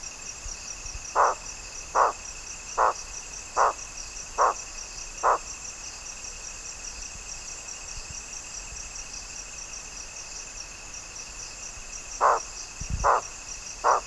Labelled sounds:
Moluccan Scops Owl (Otus magicus)
- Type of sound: call
- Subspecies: tempestatis
- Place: Lerokis near coast, Wetar, Maluku, Indonesia
- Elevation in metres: 50
- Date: 2013-12-06 20:31
- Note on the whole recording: Presumably distinct species. Moluccan Scops-Owl (Wetar) - Stijn Cooleman This individual of Wetar Scops Owl was photographable too